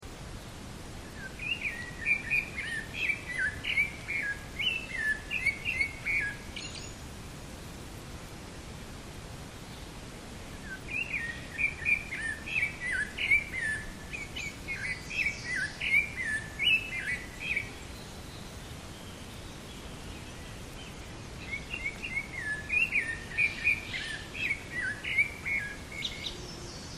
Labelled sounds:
Rufous-bellied Thrush (Turdus rufiventris)
- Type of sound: song
- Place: Banhado do Maçarico region, Rio Grande, Rio Grande do Sul, Brazil
- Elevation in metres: 12
- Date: 2011-10-06 09:00